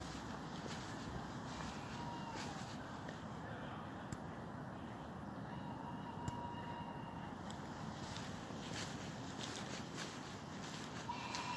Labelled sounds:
Tawny Owl (Strix aluco)
- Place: Vasaparken, Stockholm (near Stockholm), Stockholm Municipality, Stockholms län, Sweden
- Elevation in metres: 30
- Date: 2020-10-08 23:30
- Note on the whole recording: Recording has been shortened